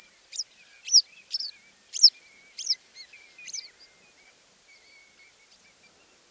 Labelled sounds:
Western Yellow Wagtail (Motacilla flava)
- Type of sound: call
- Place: Leuchtturm - Westerhever (near Westerhever), Schleswig-Holstein, Germany
- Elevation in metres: 0
- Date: 2023-08-21 15:15